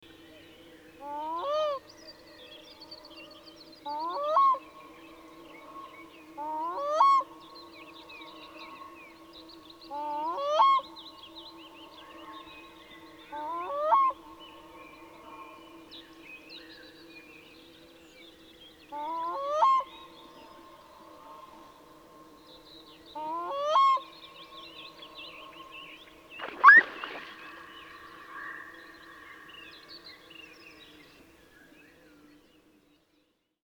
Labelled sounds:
Black-throated Loon (Gavia arctica)
- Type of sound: call
- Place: Björsjön, Hjo Västergötland, Sweden
- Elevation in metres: 190
- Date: 2014-05-17 21:30
- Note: Probably call from a lone female